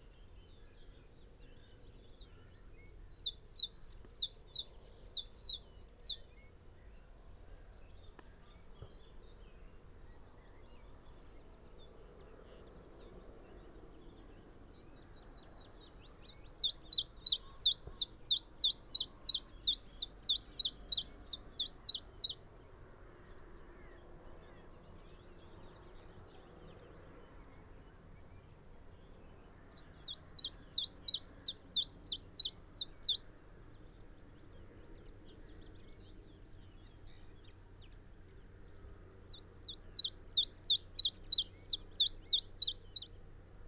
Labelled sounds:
Common Chiffchaff (Phylloscopus collybita)
- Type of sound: song